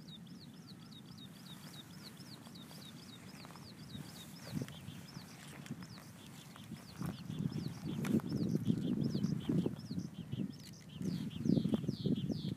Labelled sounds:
Oriental Skylark (Alauda gulgula)
- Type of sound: song